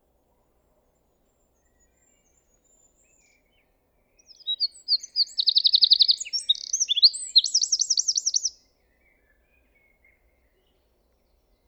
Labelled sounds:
Eurasian Wren (Troglodytes troglodytes)
- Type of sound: song